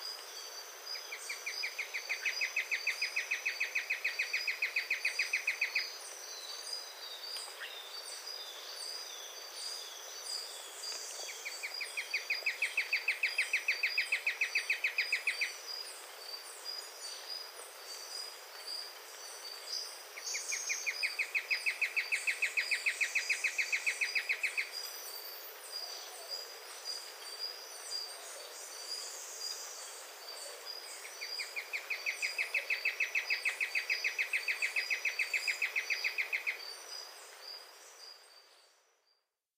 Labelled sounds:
Black-hooded Antwren (Formicivora erythronotos)
- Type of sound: song